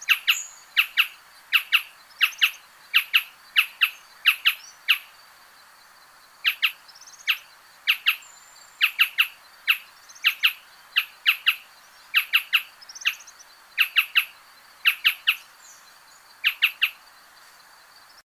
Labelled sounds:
White-crowned Tapaculo (Scytalopus atratus)
- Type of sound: song?